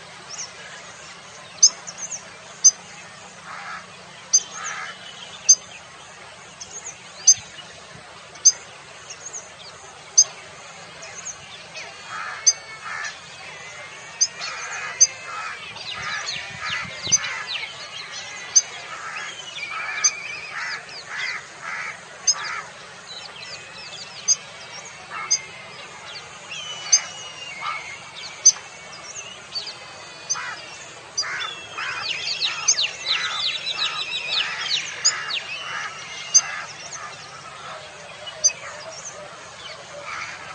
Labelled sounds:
Broad-tailed Grassbird (Schoenicola platyurus)